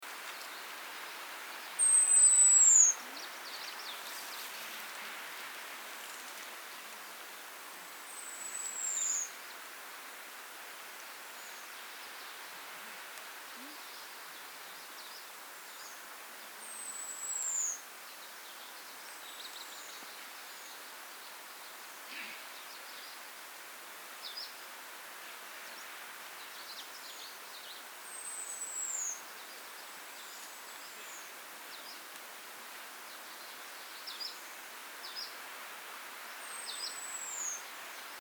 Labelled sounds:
Hume's Leaf Warbler (Phylloscopus humei)
- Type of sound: song
- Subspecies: humei
- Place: Barig, forest areas to north, Ulziit, Bayankhongor, Mongolia
- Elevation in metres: 2700
- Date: 2017-05-31 16:30